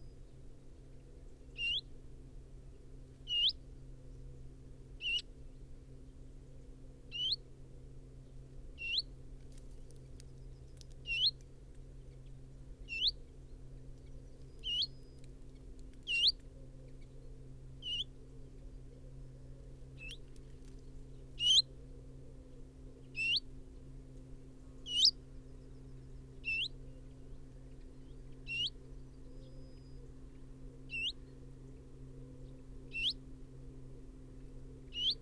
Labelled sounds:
Willow Warbler (Phylloscopus trochilus)
- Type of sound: call